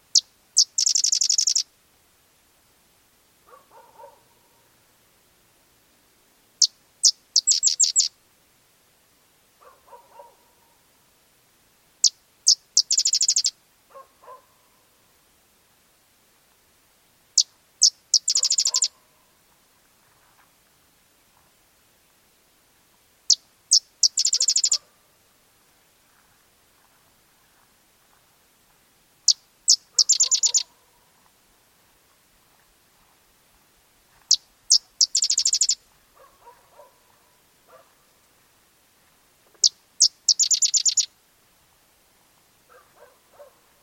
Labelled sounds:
Sedge Wren (Cistothorus stellaris)
- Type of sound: song